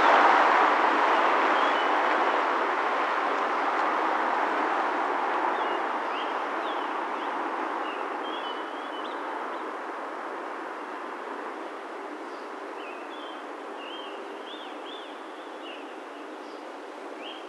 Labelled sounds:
Austral Thrush (Turdus falcklandii)